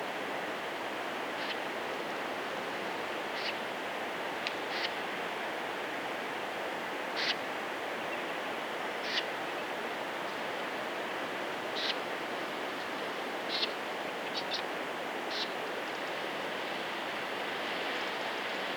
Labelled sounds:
Common Snipe (Gallinago gallinago)
- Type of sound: nocturnal flight call
- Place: Île-de-Sein, Finistère, Bretagne, France
- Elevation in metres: 0
- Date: 2021-09-30 01:00